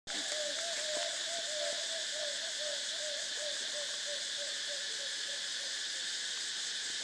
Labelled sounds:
Giant Ibis (Pseudibis gigantea)
- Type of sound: song
- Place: Pring Thum, Choam Ksant, Preah Vihear Province, Cambodia
- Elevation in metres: 70
- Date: 2013-03-17 05:29
- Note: Two birds displaying from tree roost at dawn. Cicada background chorus has started here. Last part of duet